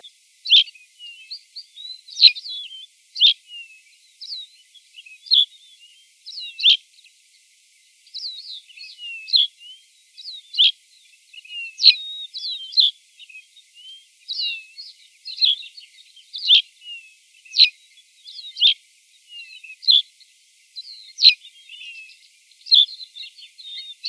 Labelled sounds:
Plain-backed Pipit (Anthus leucophrys)
- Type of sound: call
- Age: adult
- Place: City of Matlosana, Southern DC, North West, South Africa
- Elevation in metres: 1400
- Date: 2020-09-24 05:30
- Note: The bird was calling from among grassy area. I recorded and played back and it came and perched on fence pole